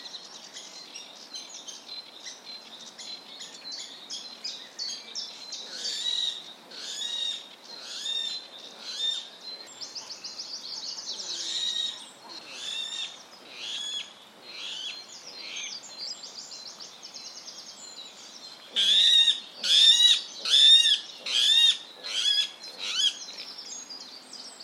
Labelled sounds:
Water Rail (Rallus aquaticus)
- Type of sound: song
- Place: Bernissart, Hainaut, Walloon Region, Belgium
- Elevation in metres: 20
- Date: 2014-05-05 11:00